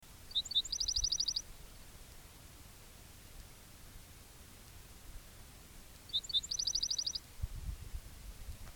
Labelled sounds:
Black-throated Sparrow (Amphispiza bilineata)
- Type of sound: song
- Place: Gingko State Park, Vantage, Kittitas County, Washington, United States
- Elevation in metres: 200
- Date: 2011-06-25 06:10